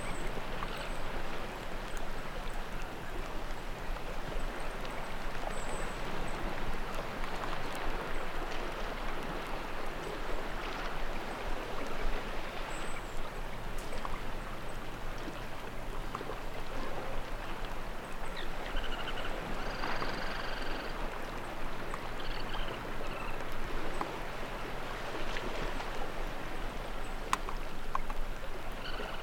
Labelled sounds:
Surfbird (Calidris virgata)
- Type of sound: call